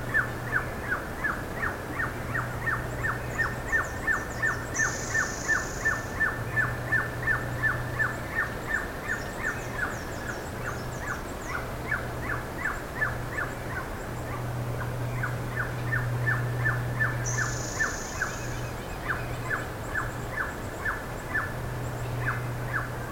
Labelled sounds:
Andean Guan (Penelope montagnii)
- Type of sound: call